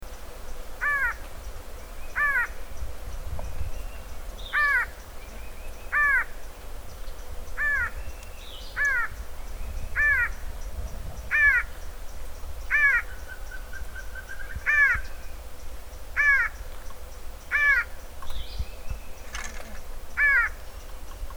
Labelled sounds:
Variable Antshrike (Thamnophilus caerulescens)
- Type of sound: song
- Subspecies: caerulescens
- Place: Forestal Belga (Cruce Caballero), San Pedro, Misiones, Argentina
- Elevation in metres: 420
- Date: 2019-10-11 10:00
- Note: BLL516-02 "AVES ARGENTINAS/AOP Inventario Fauna"